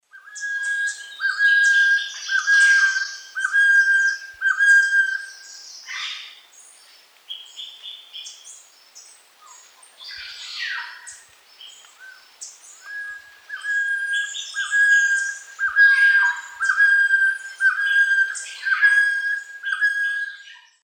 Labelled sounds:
Golden-headed Quetzal (Pharomachrus auriceps)
- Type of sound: song
- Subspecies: auriceps
- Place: Napo: 'Cabañas San Isidro', 1-2 km SW Cosanga, Ecuador
- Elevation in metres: 1950